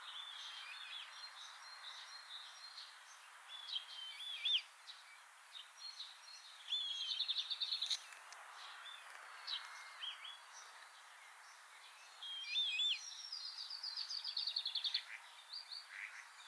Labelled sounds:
Lesser Whitethroat (Curruca curruca)